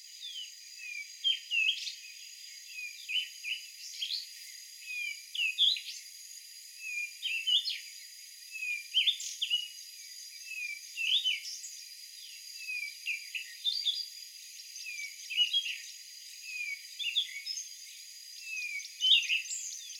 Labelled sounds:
Cape Robin-Chat (Cossypha caffra)
- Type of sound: call